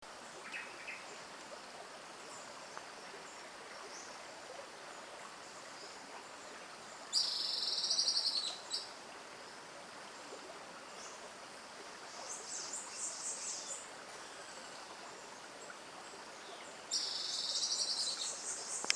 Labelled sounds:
Southern Bristle Tyrant (Pogonotriccus eximius)
- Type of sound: call
- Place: Araponga, Minas Gerais, Brazil
- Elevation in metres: 380
- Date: 2013-12-01 09:30